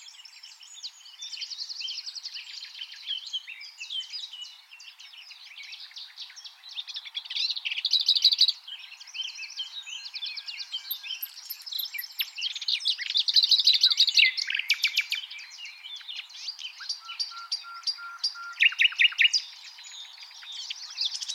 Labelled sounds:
Lesser Whitethroat (Curruca curruca)
- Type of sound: song